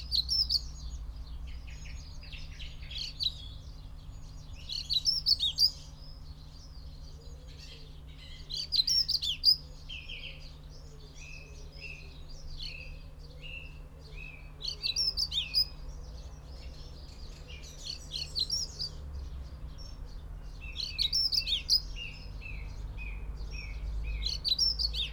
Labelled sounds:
Dunnock (Prunella modularis)